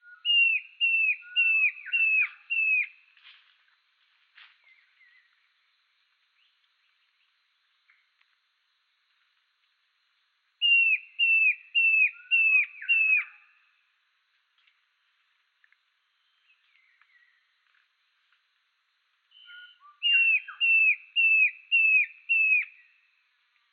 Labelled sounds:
Blue-lored Antbird (Percnostola immaculata)
- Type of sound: song
- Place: San Francisco, Antioquia (Reserva Río Claro), Colombia
- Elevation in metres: 320
- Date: 2017-01-01 15:30